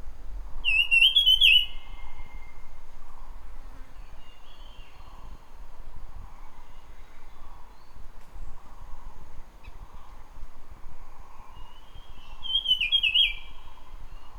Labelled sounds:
Dusky Fulvetta (Schoeniparus brunneus)
- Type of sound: song